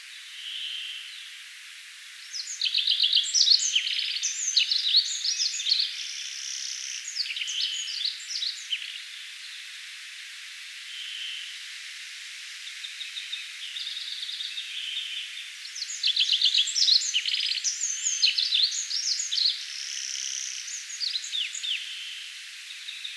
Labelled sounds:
Olive-backed Pipit (Anthus hodgsoni)
- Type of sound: song